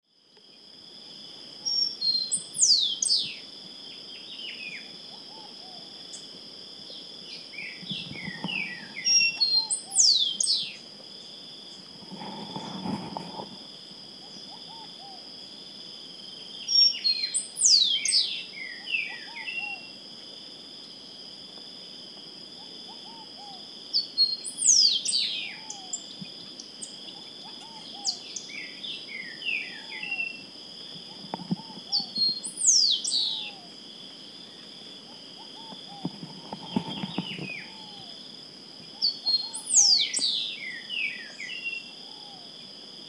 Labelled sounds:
Rufous-collared Sparrow (Zonotrichia capensis)
- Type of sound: song
- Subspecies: costaricensis
- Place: Mirador - Zumba, Zamora Chinchipe, Ecuador
- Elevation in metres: 1800
- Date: 2016-02-16 07:30